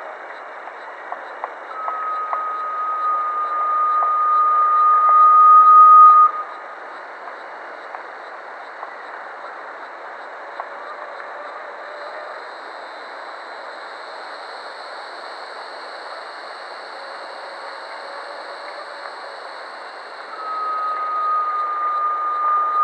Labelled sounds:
Black-crowned Pitta (Erythropitta ussheri)
- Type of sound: song